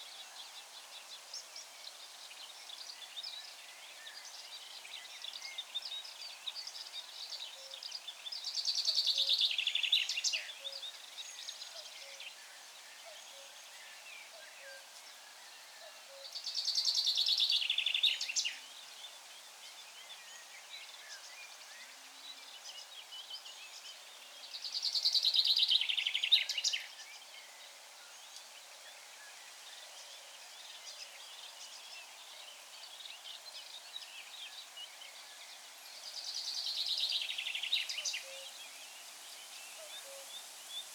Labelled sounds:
Common Chaffinch (Fringilla coelebs)
- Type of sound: song